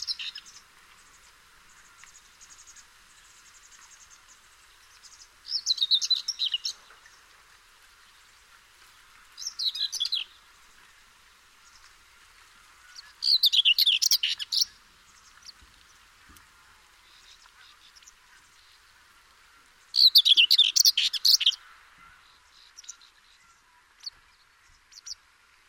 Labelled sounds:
Common Whitethroat (Curruca communis)
- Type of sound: song